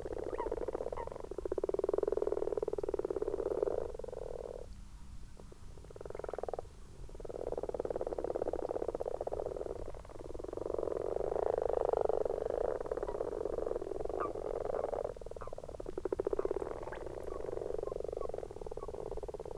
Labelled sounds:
Common Frog (Rana temporaria)
- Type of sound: advertisement call